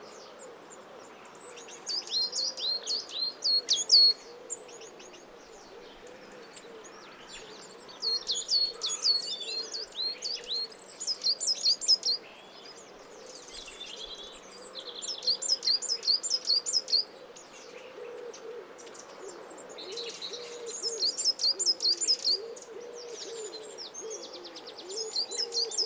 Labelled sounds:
Coal Tit (Periparus ater)
- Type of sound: song
- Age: adult
- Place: Great Malvern, Worcestershire, England, United Kingdom
- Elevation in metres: 65
- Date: 2018-03-03 07:00
- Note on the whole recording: Snow on the ground. 300 kHz high pass applied in recorder. 16 dB amplification in Audacity